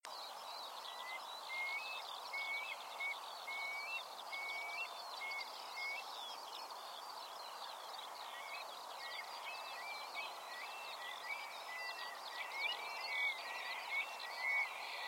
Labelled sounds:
Eurasian Stone-curlew (Burhinus oedicnemus)
- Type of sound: song
- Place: Saint-Martin-de-Crau, Bouches-du-Rhône, Provence-Alpes-Côte d'Azur, France
- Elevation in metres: 10
- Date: 2015-04-09 07:30